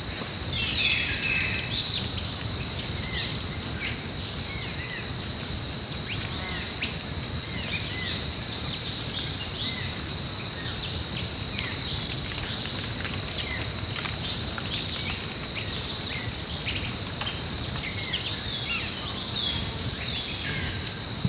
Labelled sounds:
Chestnut-shouldered Antwren (Euchrepomis humeralis)